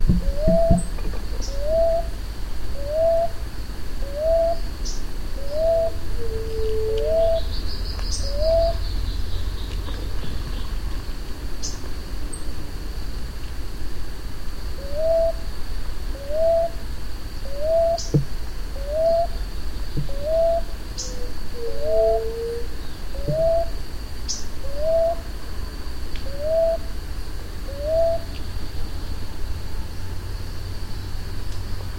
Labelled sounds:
Common Ground Dove (Columbina passerina)
- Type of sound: call
- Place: canyon del sabino Santa María Tecomavaca, Santa María Tecomavaca, Oaxaca, Mexico
- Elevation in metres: 650
- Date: 2017-08-26 07:30
- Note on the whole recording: widltronics mono amplified Tascam DR 05